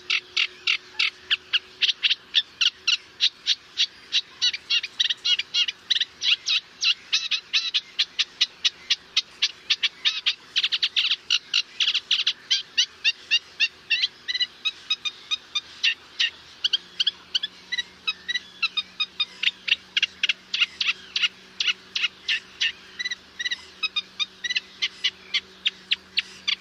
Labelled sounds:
African Reed Warbler (Acrocephalus baeticatus)
- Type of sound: song